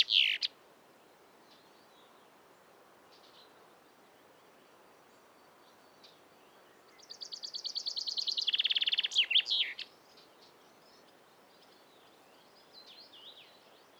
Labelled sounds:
Common Chaffinch (Fringilla coelebs)
- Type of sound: song